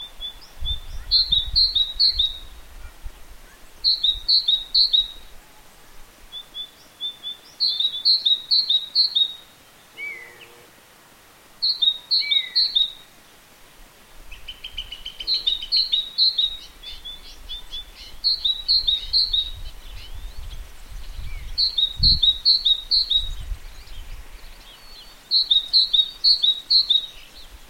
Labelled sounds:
Great Tit (Parus major)
- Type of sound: Calls from a pair
- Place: Fontenebro, Collado Villalba, Madrid, Spain
- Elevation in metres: 980
- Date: 2009-04-05